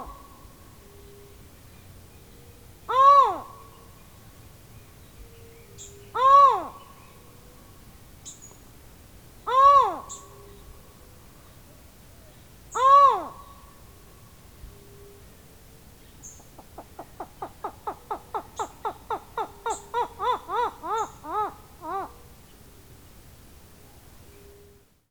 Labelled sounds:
Collared Forest Falcon (Micrastur semitorquatus)